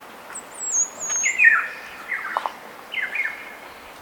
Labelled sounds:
African Spotted Creeper (Salpornis salvadori)
- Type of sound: song
- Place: Wondo Genet, Ethiopia
- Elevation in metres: 1950
- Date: 2011-01-31 06:10